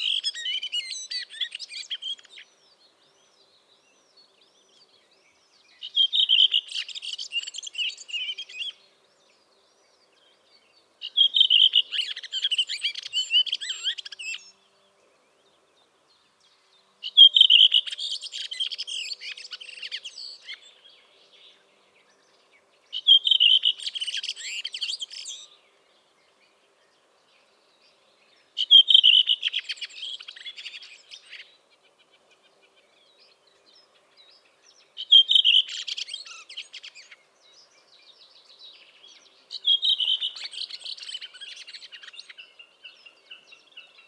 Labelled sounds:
Redwing (Turdus iliacus)
- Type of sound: song